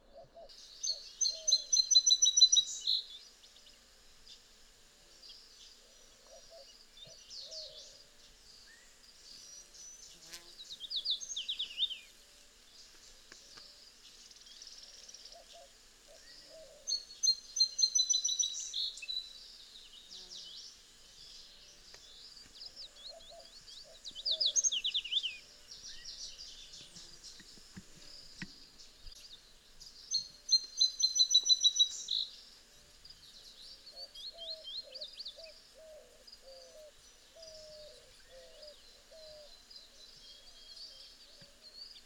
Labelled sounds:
Song Sparrow (Melospiza melodia)
- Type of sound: song
- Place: Topolobampo, Ahome, Sinaloa, Mexico
- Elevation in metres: 0
- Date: 2020-07-02 08:30